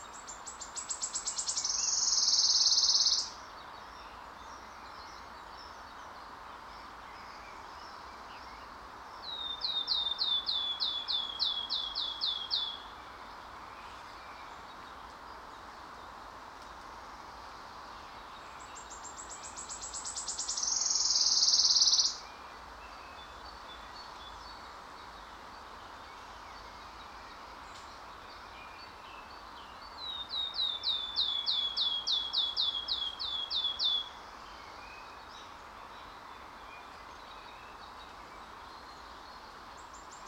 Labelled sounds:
Wood Warbler (Phylloscopus sibilatrix)
- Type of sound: song